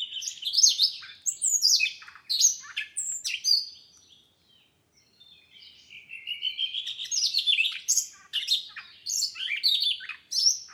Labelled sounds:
Siberian Rubythroat (Calliope calliope)
- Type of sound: song